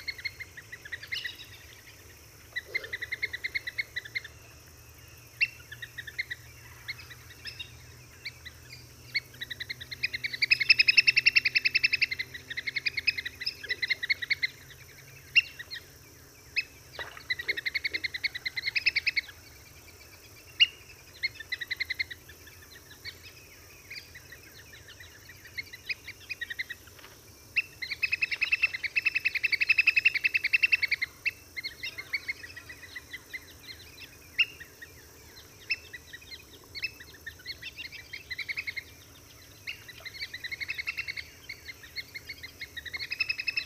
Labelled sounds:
Black-bellied Whistling Duck (Dendrocygna autumnalis)
- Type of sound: call